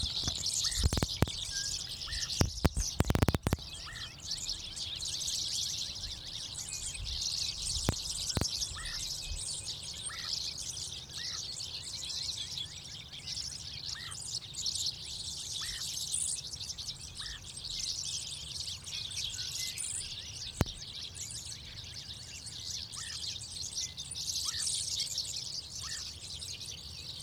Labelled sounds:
Dickcissel (Spiza americana)
- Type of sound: song
- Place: 1 (near Shreveport), Caddo Parish, Louisiana, United States
- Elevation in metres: 60
- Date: 2015-05-03 07:40